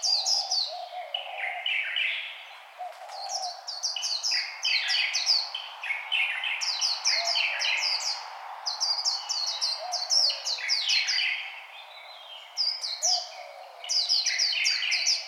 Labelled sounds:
Swinhoe's White-eye (Zosterops simplex)
- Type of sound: dawn song